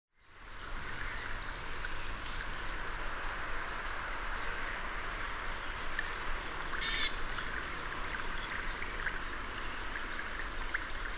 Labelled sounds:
Willow Tit (Poecile montanus)
- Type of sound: call, song
- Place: Wanne, Liége, Belgium
- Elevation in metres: 460
- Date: 2021-02-19 10:30